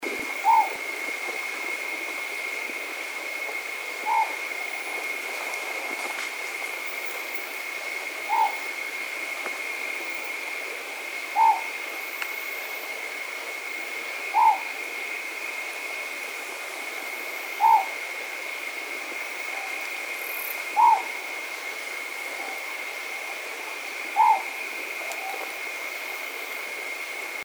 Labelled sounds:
Long-whiskered Owlet (Xenoglaux loweryi)
- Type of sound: song
- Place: ECOAN Lodge, Abra Patricia, San Martin, Peru
- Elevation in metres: 2200
- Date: 2013-07-01 19:00
- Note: Response to playback from the same individual as XC144681. Sitting overhead about 5m up in understory of temperate forest but unseen. Now quite dark. Bird in background may be a real second individual, or possibly playback (things were a bit confused at the time)